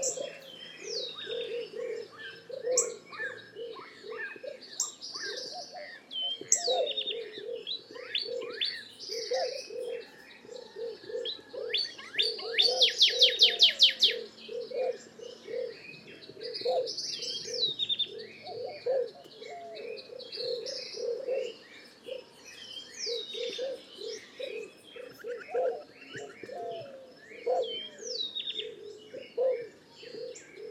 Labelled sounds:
Russet-crowned Motmot (Momotus mexicanus)